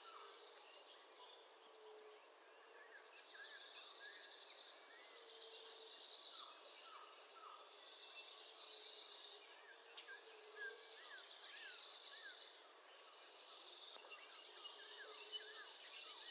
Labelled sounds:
Brown Creeper (Certhia americana)